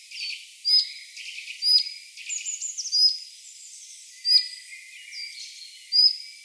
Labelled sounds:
Collared Flycatcher (Ficedula albicollis)
- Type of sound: alarm call
- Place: Parco Nazionale dell'Appennino Lucano Val d'Agri - Lagonegrese, Potenza, Basilicata, Italy
- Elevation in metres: 1300
- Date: 2015-04-25 11:00